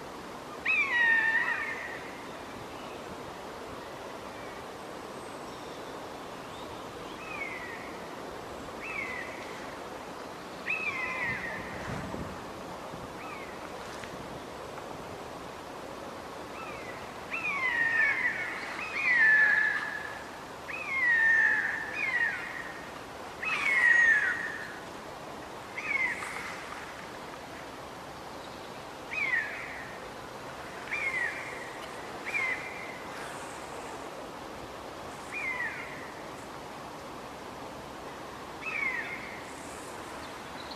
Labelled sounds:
Common Buzzard (Buteo buteo)
- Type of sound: call